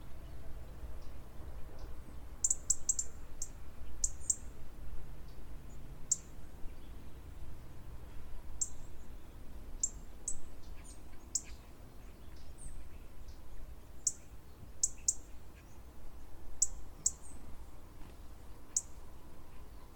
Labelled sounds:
European Robin (Erithacus rubecula)
- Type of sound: call
- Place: Baix Camp (near Cambrils), Tarragona, Catalunya, Spain
- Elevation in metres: 0
- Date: 2020-11-15 09:30